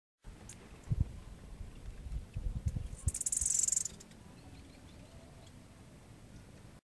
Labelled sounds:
Hooded Tanager (Nemosia pileata)
- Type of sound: song
- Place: Riacho do Olho Dagua Mago-Pão de Açúcar-Alagoas-Brasil, Brazil
- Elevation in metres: 200
- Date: 2012-04-15 8:22
- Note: cantava a uns 5 metros de mim